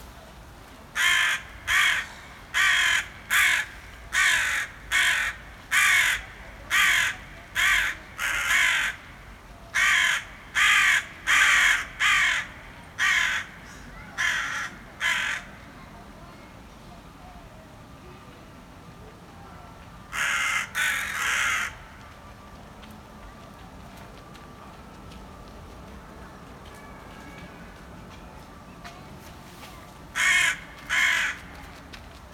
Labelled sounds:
Carrion Crow (Corvus corone)
- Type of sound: alarm call
- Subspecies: corone
- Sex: female, male
- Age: adult
- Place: Jardin des Plantes, Paris, Paris, Île-de-France, France
- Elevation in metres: 40
- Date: 2020-02-05 17:30
- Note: Interspecies crow "funeral": territorial pair Alice and Bob calling from the trees above the corpse of a Common Wood Pigeon (Columba palumbus). Background sounds: recorded in a public park Equipment: iPhone 7 internal mics Distance: ~3m Edits: -6dB HPF at 500Hz